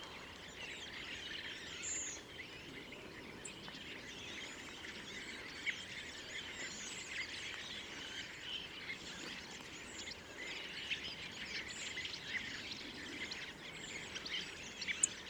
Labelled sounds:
Redwing (Turdus iliacus)